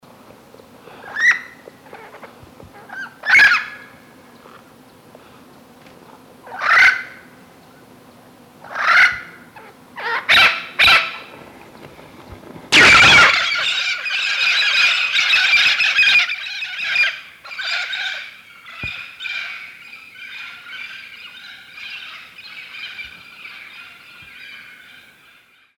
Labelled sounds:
Tucuman Amazon (Amazona tucumana)
- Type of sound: call
- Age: adult
- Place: Chuquisaca: SSE Portillo, Bolivia
- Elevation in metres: 2600
- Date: 1995-04-03
- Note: Tall Podocarpus forest. Ref.: NK CXIA 43-45, -48